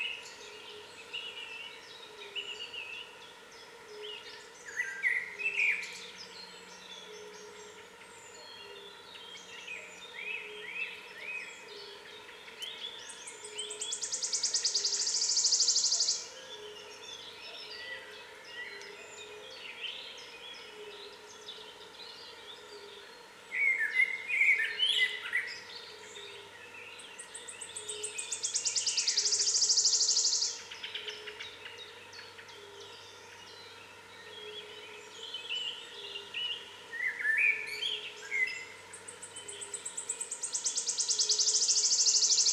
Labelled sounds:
Wood Warbler (Phylloscopus sibilatrix)
- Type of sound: song